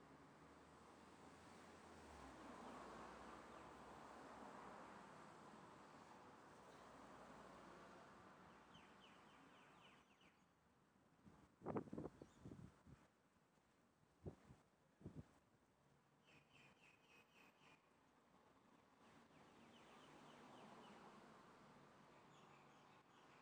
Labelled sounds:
Common Myna (Acridotheres tristis)
- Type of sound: song